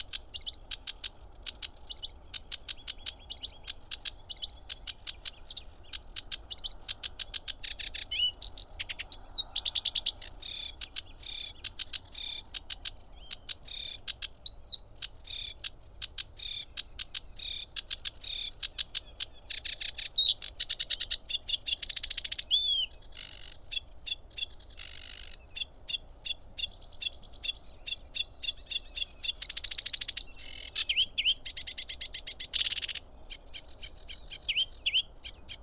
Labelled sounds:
Sedge Warbler (Acrocephalus schoenobaenus)
- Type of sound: song